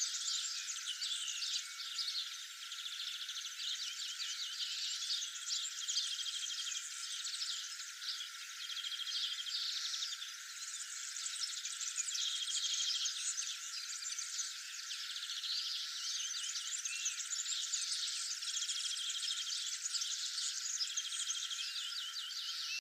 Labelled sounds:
European Serin (Serinus serinus)
- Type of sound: song